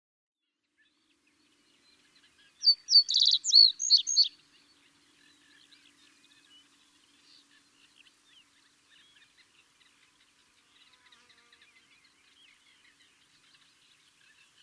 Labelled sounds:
Common Reed Bunting (Emberiza schoeniclus)
- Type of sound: song
- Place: Scherpenisse, Tholen, Zeeland, Netherlands
- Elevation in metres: 0
- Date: 2019-05-23 09:00
- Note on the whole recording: Song of a male bird